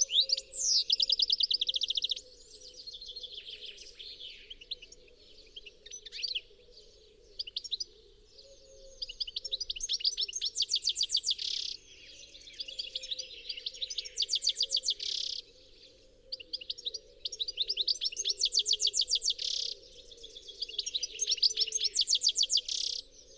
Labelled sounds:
European Goldfinch (Carduelis carduelis)
- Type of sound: song